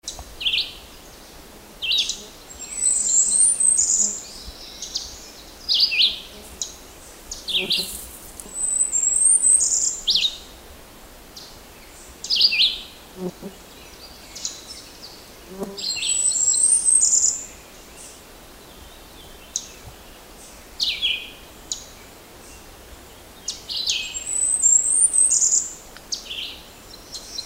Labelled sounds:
Red-eyed Vireo (Vireo olivaceus)
- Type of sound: song
- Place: Cherohala Skyway, North River Rd, Cherokee National Forest, North Carolina, United States
- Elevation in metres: 1350
- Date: 2011-05-29